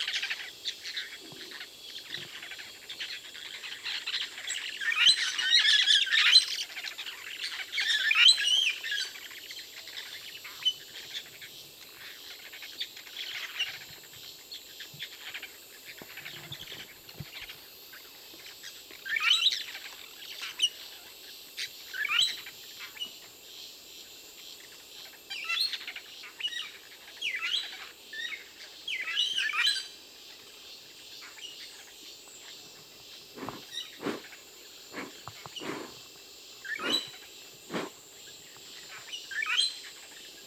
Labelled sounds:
Brown-hooded Parrot (Pyrilia haematotis)
- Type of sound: call